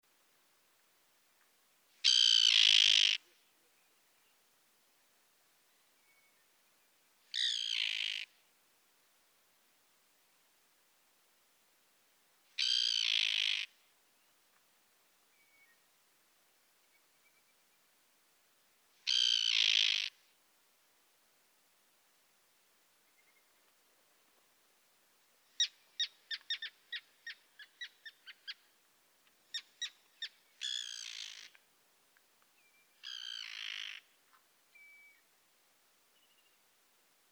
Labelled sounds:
Common Tern (Sterna hirundo)
- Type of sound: alarm call, call
- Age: adult
- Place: Chong Ming Dong Tan NR, China
- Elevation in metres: 0
- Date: 2019-08-02 6:08